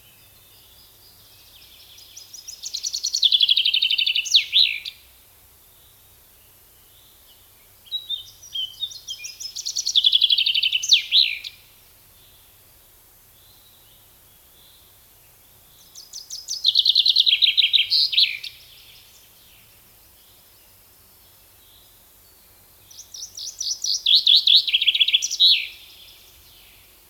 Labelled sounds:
Common Chaffinch (Fringilla coelebs)
- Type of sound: song